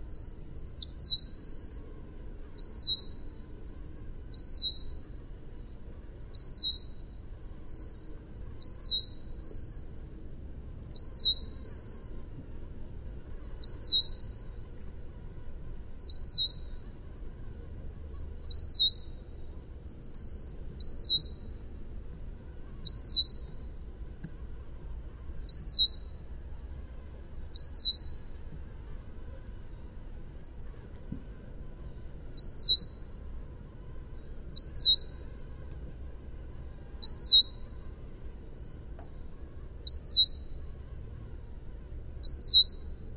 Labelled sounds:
Spot-tailed Nightjar (Hydropsalis maculicaudus)
- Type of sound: song